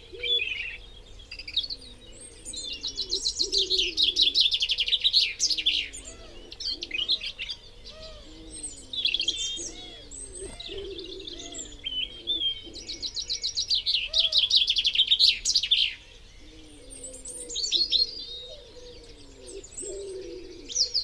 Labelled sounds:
Common Chaffinch (Fringilla coelebs)
- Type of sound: song